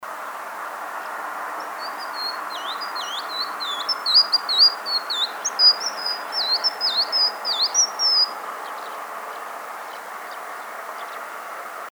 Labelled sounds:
Indian Spotted Creeper (Salpornis spilonota)
- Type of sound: song
- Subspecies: spilonotus
- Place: Northeast of Tal Chappar, Rajasthan, India
- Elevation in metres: 300
- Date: 2014-01-13 08:54
- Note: This species, now rare, seems to like mature natural Acacia groves. Same bird as on XC165824